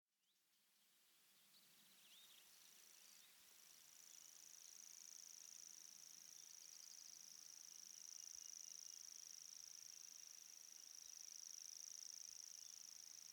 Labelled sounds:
Common Grasshopper Warbler (Locustella naevia)
- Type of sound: song
- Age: adult
- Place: Azat-le-Ris, Haute-Vienne, Nouvelle-Aquitaine, France
- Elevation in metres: 220
- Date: 2022-05-22 10:26